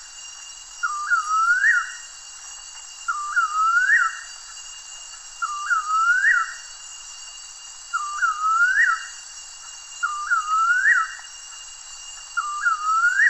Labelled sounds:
Silky-tailed Nightjar (Antrostomus sericocaudatus)
- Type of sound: song